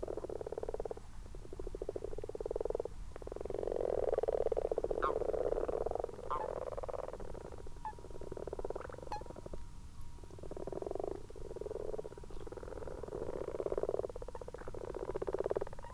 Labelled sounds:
Common Frog (Rana temporaria)
- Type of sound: advertisement call